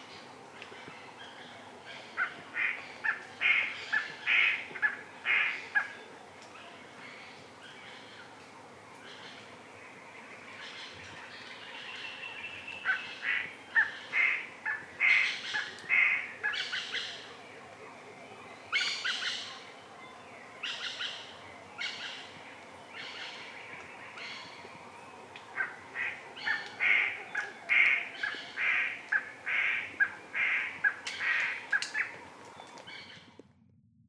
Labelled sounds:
Grey Antbird (Cercomacra cinerascens)
- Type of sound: song